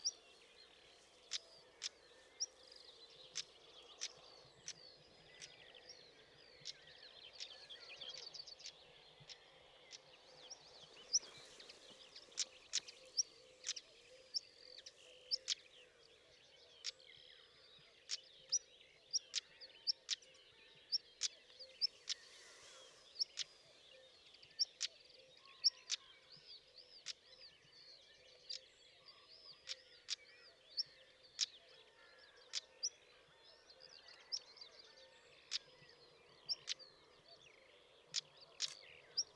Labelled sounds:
European Stonechat (Saxicola rubicola)